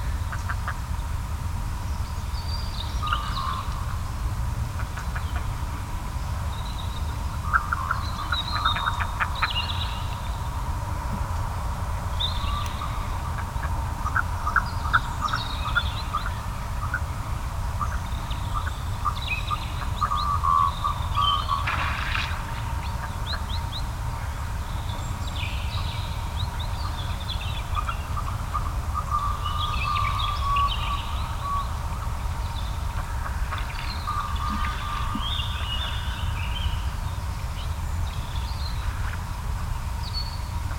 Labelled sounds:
Common Merganser (Mergus merganser)
- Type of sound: song